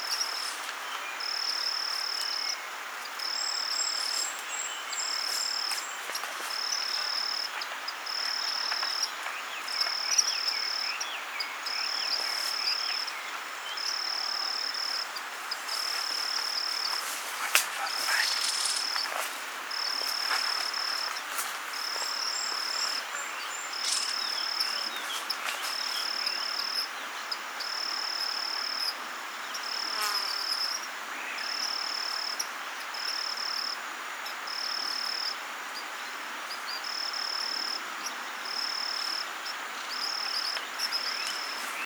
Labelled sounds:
Short-tailed Parrotbill (Neosuthora davidiana)
- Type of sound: call